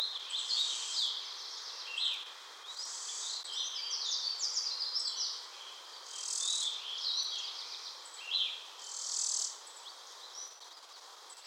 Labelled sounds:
Crescent-chested Warbler (Oreothlypis superciliosa)
- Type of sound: song
- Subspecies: sodalis
- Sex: male
- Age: adult
- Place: Sunsites, Cochise County, Arizona, United States
- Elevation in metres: 2100
- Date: 2020-05-22 09:42